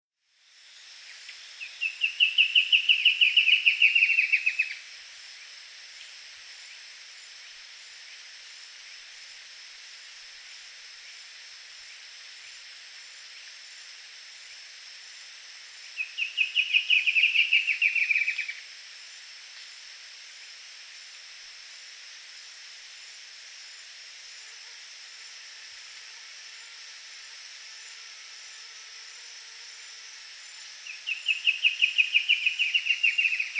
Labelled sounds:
Moustached Antwren (Myrmotherula ignota)
- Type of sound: song
- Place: ACTS Explornapo, Loreto, Peru
- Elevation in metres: 120
- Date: 2010-07-24 16:00